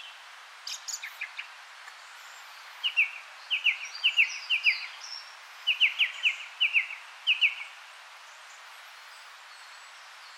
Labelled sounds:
Song Thrush (Turdus philomelos)
- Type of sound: song